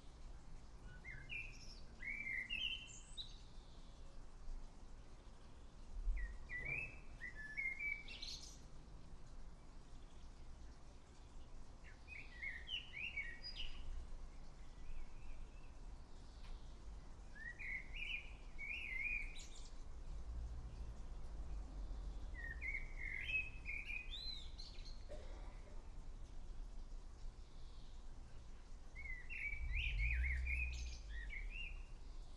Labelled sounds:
Common Blackbird (Turdus merula)
- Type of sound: song